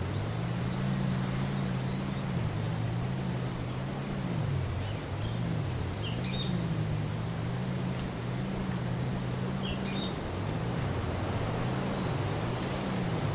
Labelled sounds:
Sooty-fronted Spinetail (Synallaxis frontalis)
- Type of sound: song